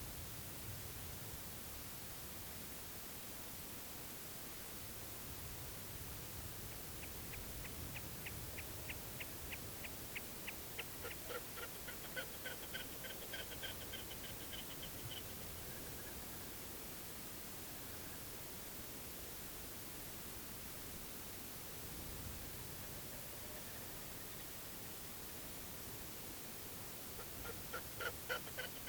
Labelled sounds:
Magellanic Snipe (Gallinago magellanica)